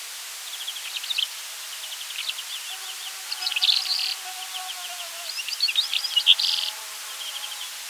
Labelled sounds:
Calandra Lark (Melanocorypha calandra)
- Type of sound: call, flight call, various calls
- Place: Tudela (near Ablitas), Navarra, Navarra, Spain
- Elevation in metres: 380
- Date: 2018-07-03 07:00